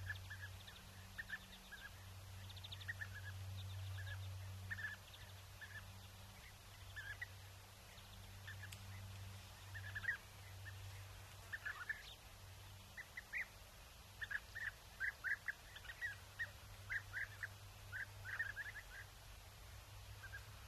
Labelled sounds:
European Bee-eater (Merops apiaster)